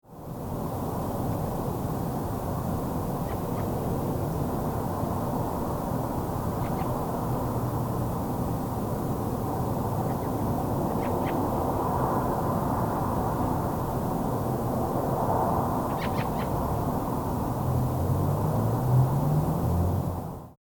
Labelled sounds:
Fieldfare (Turdus pilaris)
- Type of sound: nocturnal flight call
- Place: Pihlajamäki, Helsinki, Uusimaa, Finland
- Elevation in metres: 40
- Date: 2020-04-19 23:27